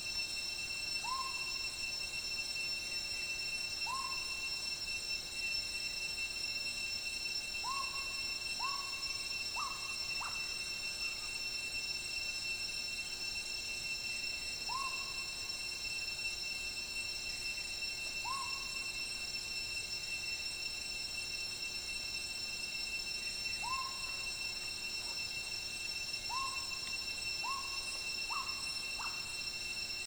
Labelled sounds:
Asian Barred Owlet (Glaucidium cuculoides)
- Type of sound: call